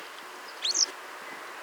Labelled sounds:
Western Yellow Wagtail (Motacilla flava)
- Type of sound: flight call
- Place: Cervione, Haute-Corse, Corse, France
- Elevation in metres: 0
- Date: 2019-04-11 08:00